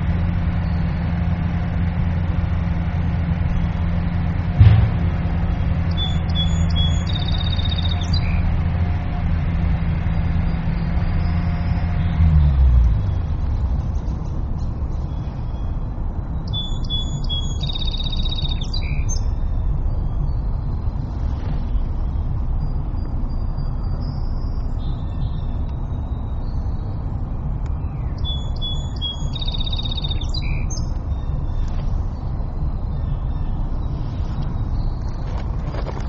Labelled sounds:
Song Sparrow (Melospiza melodia)
- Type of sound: song